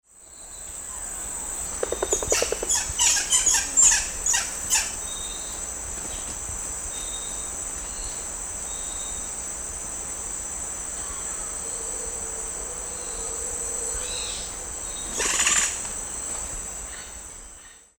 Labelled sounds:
Guayaquil Woodpecker (Campephilus gayaquilensis)
- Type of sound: call
- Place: Esmeraldas: Gualpi de Ónzole, Río Ónzole, Ecuador